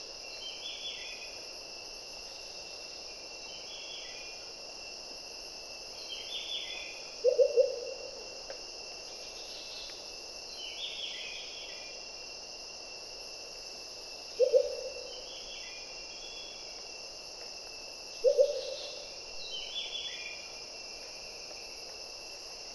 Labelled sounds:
Black-faced Coucal (Centropus melanops)
- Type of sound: song